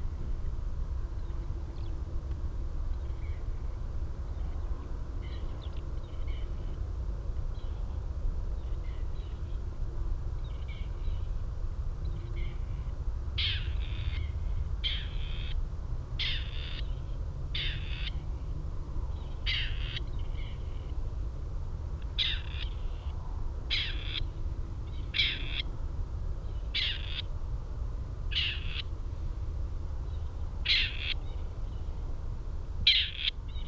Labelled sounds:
Grey Partridge (Perdix perdix)
- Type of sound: call